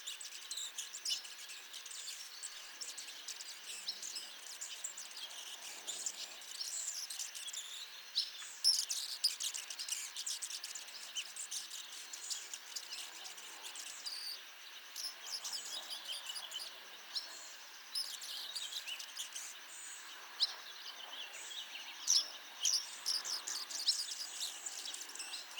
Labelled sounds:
Sparkling-tailed Woodstar (Tilmatura dupontii)
- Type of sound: subsong